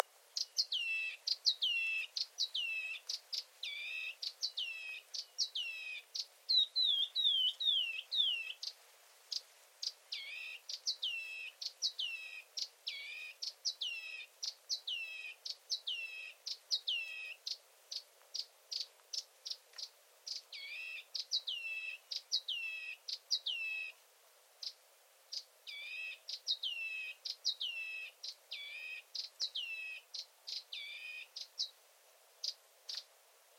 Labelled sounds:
Jerdon's Babbler (Chrysomma altirostre)
- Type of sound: song
- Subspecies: scindicum
- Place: Kot Qaim Khan, Ferozepur, Punjab, India
- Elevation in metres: 200
- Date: 2018-12-29 09:00